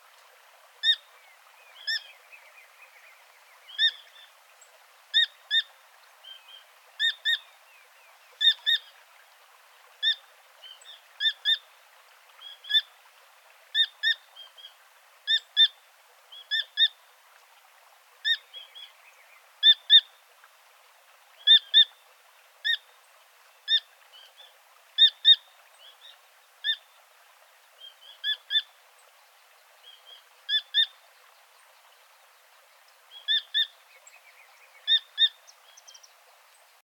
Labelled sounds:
Mouse-colored Tapaculo (Scytalopus speluncae)
- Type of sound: call